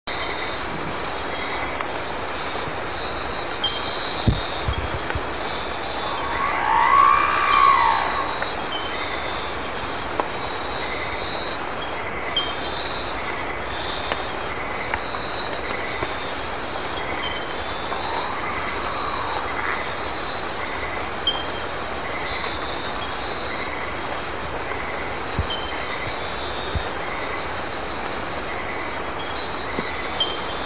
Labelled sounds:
Wattled Guan (Aburria aburri)
- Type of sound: song
- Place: Caserio Primavera, Cord. Vaquero, San Martin, Peru
- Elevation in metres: 850
- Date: 2005-07-23 22:00
- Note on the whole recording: silence masks handling noise, real time